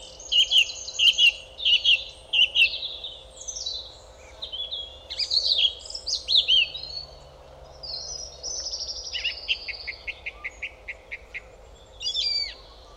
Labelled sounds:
Song Thrush (Turdus philomelos)
- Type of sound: song